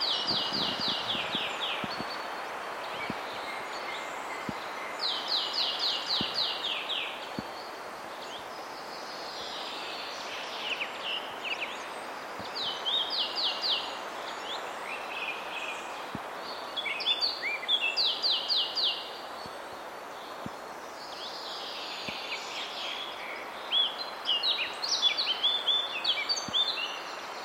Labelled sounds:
Eurasian Blackcap (Sylvia atricapilla)
- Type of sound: song
- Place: Hersfeld-Rotenburg (near Alheim), Kassel, Hessen, Germany
- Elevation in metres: 500
- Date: 2015-05-05 07:30
- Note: abnormal song; sometimes also normal song was uttered by this individual (in this recording as well); habitat: edge of a forest clearing